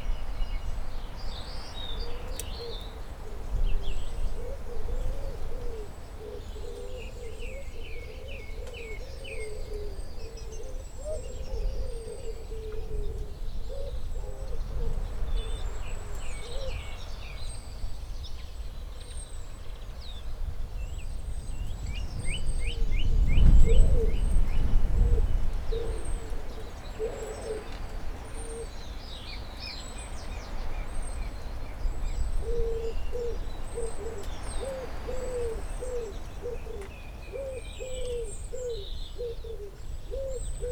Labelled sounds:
Common Chaffinch (Fringilla coelebs)